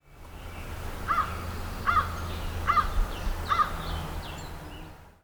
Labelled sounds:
American Crow (Corvus brachyrhynchos)
- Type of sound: call
- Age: adult
- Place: Weld, Franklin County, Maine, United States
- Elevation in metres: 240
- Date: 2017-06-09 7:46